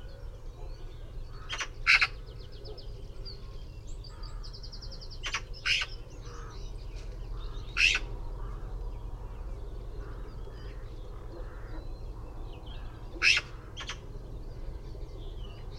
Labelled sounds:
Eurasian Magpie (Pica pica)
- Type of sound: call